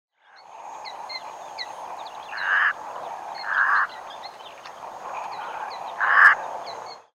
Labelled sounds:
Cape Crow (Corvus capensis)
- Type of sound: call
- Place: Etosha National Park, Namibia
- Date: 2016-11-14 10:00